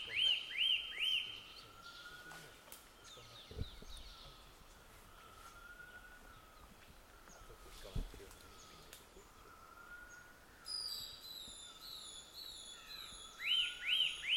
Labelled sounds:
Himalayan Cutia (Cutia nipalensis)